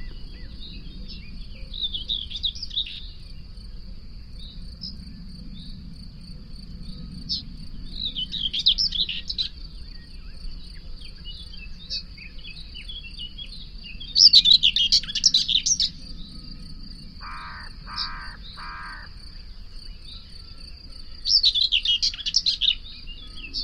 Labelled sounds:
Common Whitethroat (Curruca communis)
- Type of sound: song